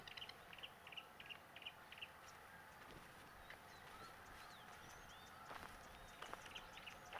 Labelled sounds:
Yellow-breasted Apalis (Apalis flavida)
- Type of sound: call
- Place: Lake Naivasha Country Club, Naivasha, Kenya
- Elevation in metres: 1900
- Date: 2018-02-25 11:00